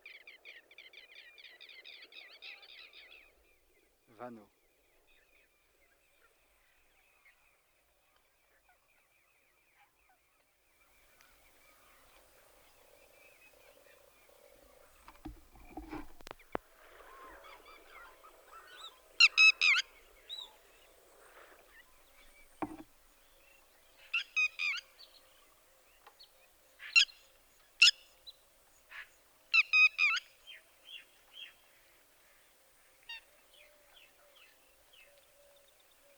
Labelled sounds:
Red-wattled Lapwing (Vanellus indicus)
- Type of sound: call